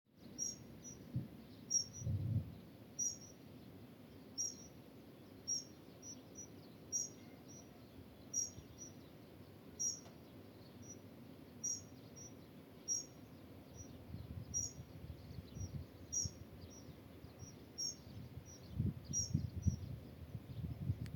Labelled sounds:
Dunnock (Prunella modularis)
- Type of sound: call
- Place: San Giovanni in Fiore, Provincia di Cosenza, Calabria, Italy
- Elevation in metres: 1000
- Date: 2023-03-09 12:20